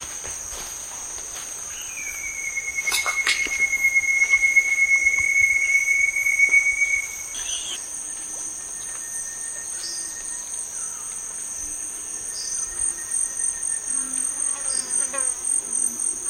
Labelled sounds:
Shining Flycatcher (Myiagra alecto)
- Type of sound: song
- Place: Weda, Central Halmahera, North Maluku, Indonesia
- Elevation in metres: 200
- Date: 2013-09-17 08:00